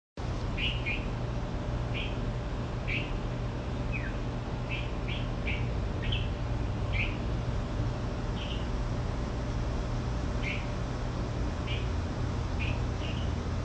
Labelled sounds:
Red-vented Bulbul (Pycnonotus cafer)
- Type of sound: song
- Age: adult
- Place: Austin St, Houston, Harris County, Texas, United States
- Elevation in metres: 10
- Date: 2020-09-08 17:05